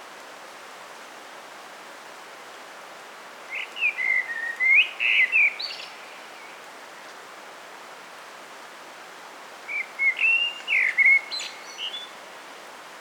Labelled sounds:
Common Blackbird (Turdus merula)
- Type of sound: song